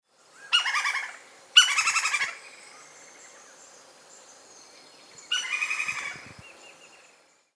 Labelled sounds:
Lineated Woodpecker (Dryocopus lineatus)
- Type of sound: call
- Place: PP Uruguai, Misiones, Argentina
- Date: 2006-03-08